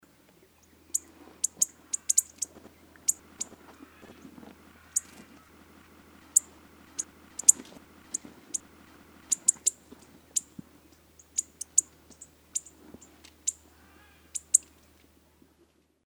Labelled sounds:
Shrike-like Tanager (Neothraupis fasciata)
- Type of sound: call
- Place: Emas National Park, Goias State, Brazil
- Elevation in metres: 780
- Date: 2001-04-14 06:55
- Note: Cerrado. Calls by two birds in low tree